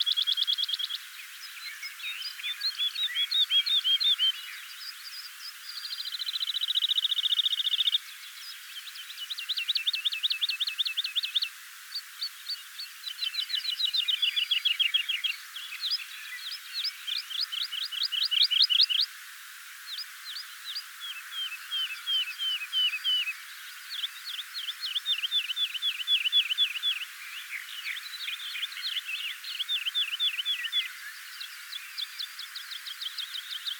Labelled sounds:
Woodlark (Lullula arborea)
- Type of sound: song